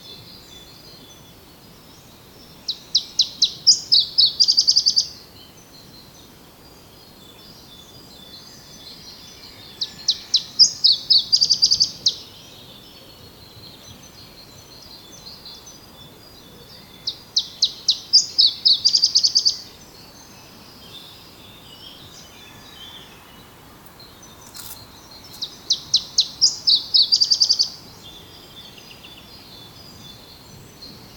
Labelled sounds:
Iberian Chiffchaff (Phylloscopus ibericus)
- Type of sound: song
- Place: Scherpenheuvel-Zichem, Vlaams-Brabant, Vlaanderen, Belgium
- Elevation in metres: 20
- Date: 2017-05-07 10:00